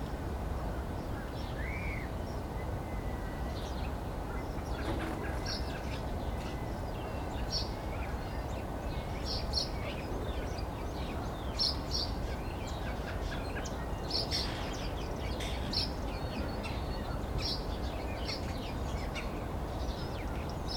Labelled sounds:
Common Starling (Sturnus vulgaris)